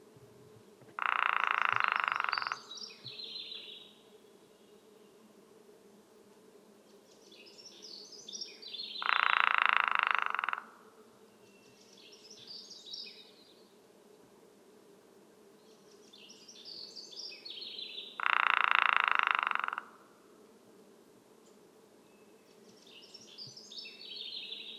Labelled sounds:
Hairy Woodpecker (Leuconotopicus villosus)
- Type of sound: drumming